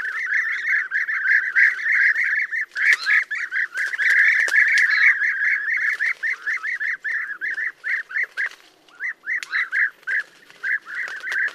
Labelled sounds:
European Bee-eater (Merops apiaster)
- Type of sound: nocturnal flight call